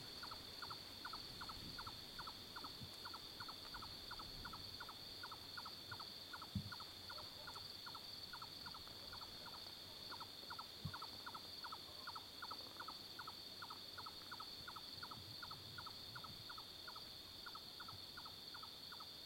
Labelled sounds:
Red-necked Nightjar (Caprimulgus ruficollis)
- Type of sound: song
- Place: Carregueira (near Chamusca), Chamusca, Santarém, Portugal
- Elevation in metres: 160
- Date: 2022-04-14 20:30